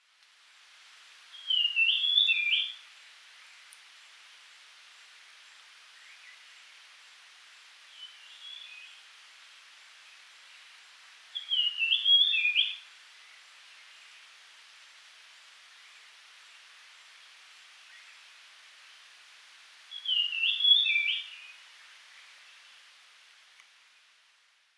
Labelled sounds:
Brown-cheeked Fulvetta (Alcippe poioicephala)
- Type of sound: song
- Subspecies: alearis
- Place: Pha Ngern valley and viewpoint, Vang Vieng, Vientiane Province, Laos
- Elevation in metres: 500
- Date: 2023-01-12 08:00
- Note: Two birds singing, responding to one another